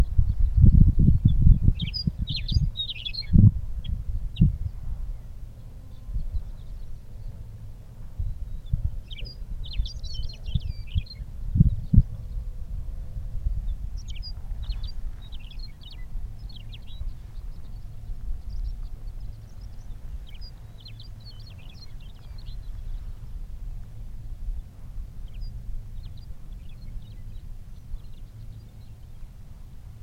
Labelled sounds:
Thick-billed Longspur (Rhynchophanes mccownii)
- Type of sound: song
- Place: Kevin Rim, Toole County, Montana, United States
- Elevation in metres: 1200
- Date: 2014-06-08 08:16